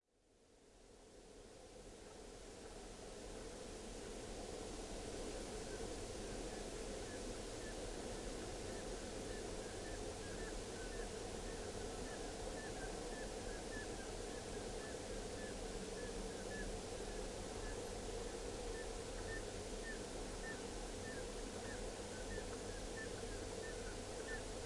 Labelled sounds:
Common Scoter (Melanitta nigra)
- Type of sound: nocturnal flight call
- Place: Landsort, Nynäshamn Municipality, Stockholms län, Sweden
- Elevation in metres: 10
- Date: 2021-04-14 22:30
- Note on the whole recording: Incredible passage of Common Scoter, audio totalling over 4 minutes!